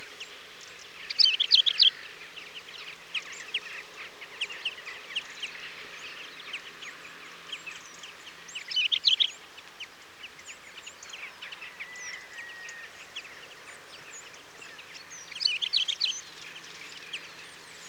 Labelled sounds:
Woodlark (Lullula arborea)
- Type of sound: flight call
- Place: Carolles, Manche, Normandie, France
- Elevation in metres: 40
- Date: 2021-10-23 09:00